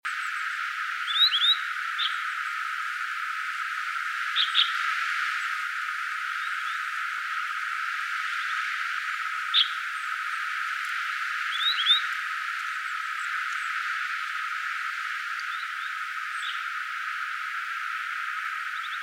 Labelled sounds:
Long-tailed Minivet (Pericrocotus ethologus)
- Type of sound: song
- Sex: male
- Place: Hills west of Shuhe, near Lijiang, Yunnan, China
- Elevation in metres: 2600
- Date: 2012-06-08 07:00